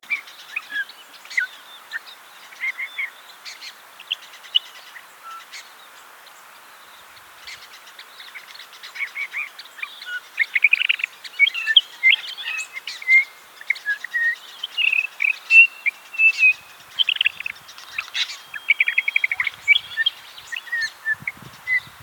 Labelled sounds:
Tawny-crowned Honeyeater (Gliciphila melanops)
- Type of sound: call, song
- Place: Royal National Park, New South Wales, Australia
- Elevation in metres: 30
- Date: 2014-04-25 09:30
- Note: Coastal heath. Some filtering used to reduce wind noise